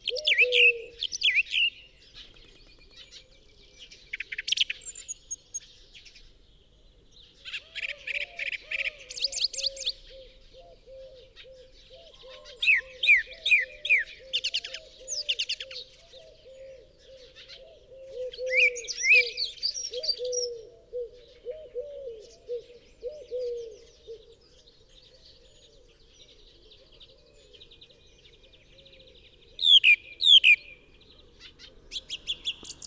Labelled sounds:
Song Thrush (Turdus philomelos)
- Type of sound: song